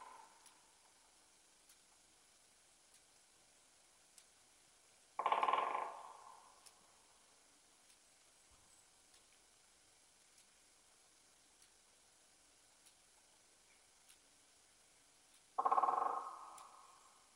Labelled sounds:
Great Spotted Woodpecker (Dendrocopos major)